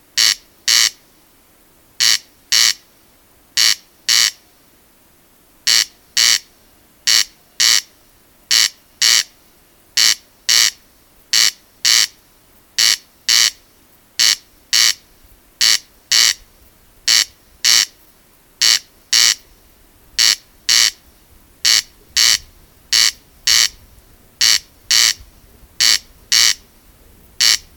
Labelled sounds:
Corn Crake (Crex crex)
- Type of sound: song